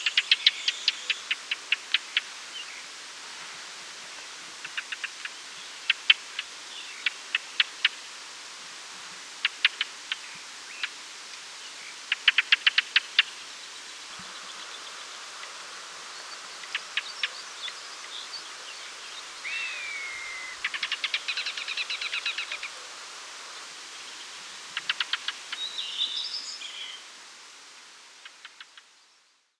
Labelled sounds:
Ring Ouzel (Turdus torquatus)
- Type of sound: alarm call